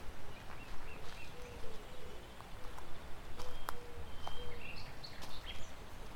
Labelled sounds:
Common Nightingale (Luscinia megarhynchos)
- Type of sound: song
- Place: Baix Camp (near Cambrils), Tarragona, Catalunya, Spain
- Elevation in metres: 0
- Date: 2020-06-07 10:30